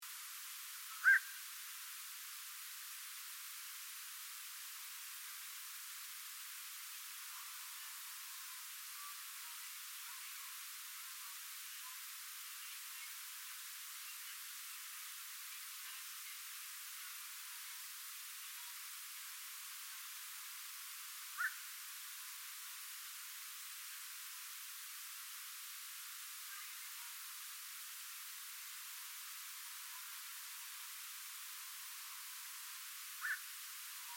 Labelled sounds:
Black-crowned Night Heron (Nycticorax nycticorax)
- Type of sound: nocturnal flight call
- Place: Chanteix, Corrèze, Nouvelle-Aquitaine, France
- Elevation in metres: 400
- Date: 2020-04-11 22:13